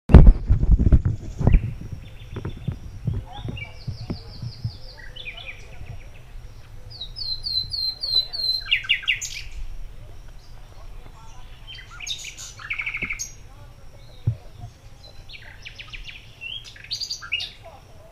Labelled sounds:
Common Nightingale (Luscinia megarhynchos)
- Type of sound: song
- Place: observatorio del acebrón, el rocío, huelva, andalucía, Spain
- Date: 2014-04-27